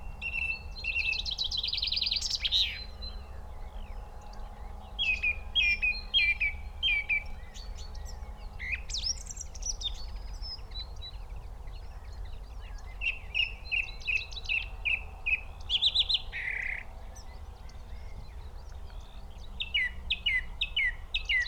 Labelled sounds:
Song Thrush (Turdus philomelos)
- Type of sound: song